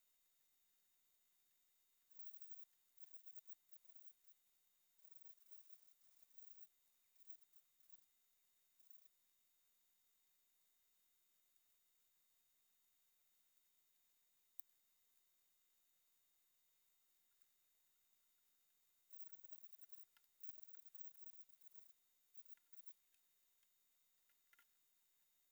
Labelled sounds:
Mercantour Alpine Bush-cricket (Anonconotus mercantouri)
- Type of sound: searching song
- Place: Arrondissement de Nice (near Belvédère), Alpes-Maritimes, Provence-Alpes-Côte d'Azur, France
- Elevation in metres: 2200
- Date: 2022-08-26 10:00